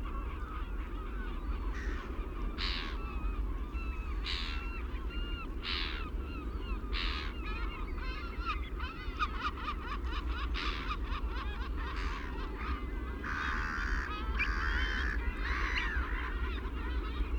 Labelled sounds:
Black-headed Gull (Chroicocephalus ridibundus)